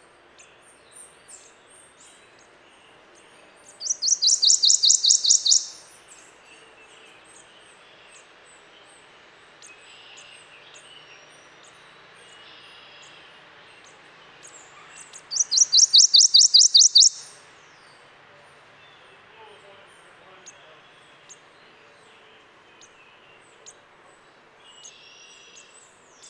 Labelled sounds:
Prothonotary Warbler (Protonotaria citrea)